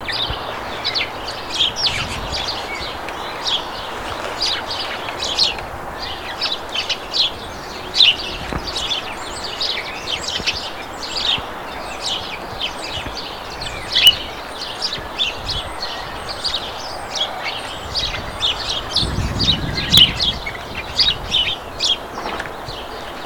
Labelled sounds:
House Sparrow (Passer domesticus)
- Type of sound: call
- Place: Michigan, Dearborn, United States
- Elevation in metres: 180
- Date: 2007-02-09